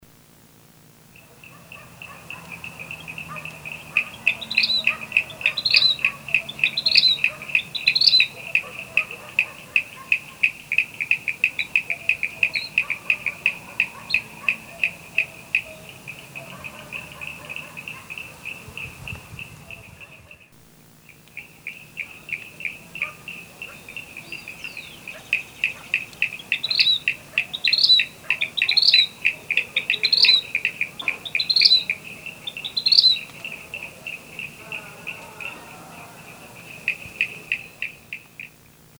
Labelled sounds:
Vermilion Flycatcher (Pyrocephalus obscurus)
- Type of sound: song
- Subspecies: piurae
- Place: Pichincha: La Buena Esperanza, Tumbaco, Ecuador
- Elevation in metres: 2300
- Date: 2002-03-27 19:43